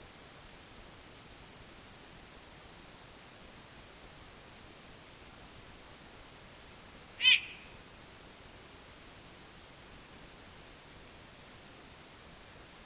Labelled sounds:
Long-eared Owl (Asio otus)
- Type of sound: Harsh call